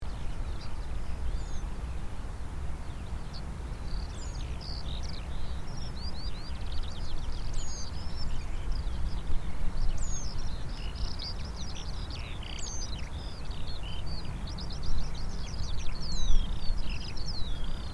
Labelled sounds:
Red-throated Pipit (Anthus cervinus)
- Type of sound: flight call
- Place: Wurmlingen, Baden-Württemberg, Germany
- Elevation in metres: 340
- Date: 2011-04-22 11:00